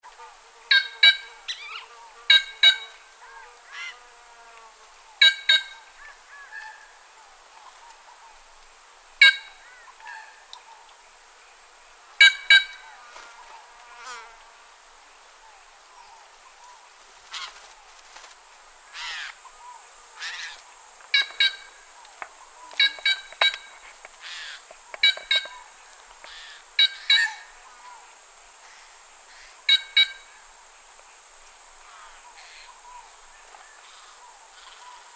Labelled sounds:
White-naped Jay (Cyanocorax cyanopogon)
- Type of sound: canto
- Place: Área 4 - Consultoria Terracal, Guadalupe-PI, Piauí, Brazil
- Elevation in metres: 160
- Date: 2015-03-15 08:35
- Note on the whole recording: remarks:Bando de 5 indivíduos e canto de voo; habitat:Cerrado/Caatinga; recorder:Sony PCM-M10; microphone:Sennheiser ME-066; volume setting:5.; weather:Ensolarado